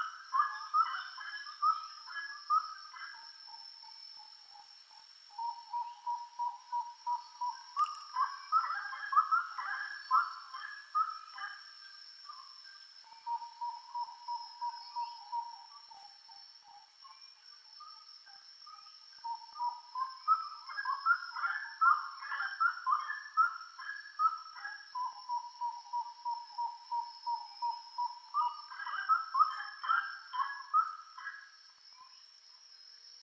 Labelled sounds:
Grey-cowled Wood Rail (Aramides cajaneus)